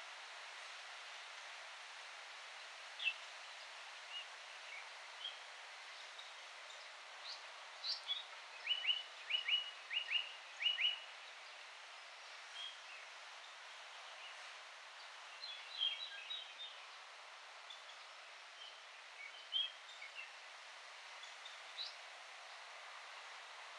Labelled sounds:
Amur Paradise Flycatcher (Terpsiphone incei)